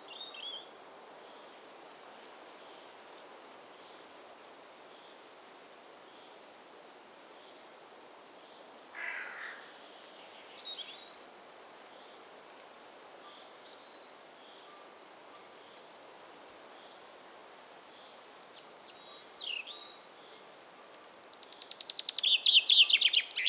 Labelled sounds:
Common Chaffinch (Fringilla coelebs)
- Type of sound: song